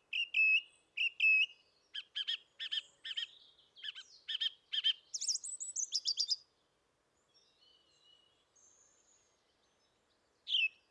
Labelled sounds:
Song Thrush (Turdus philomelos)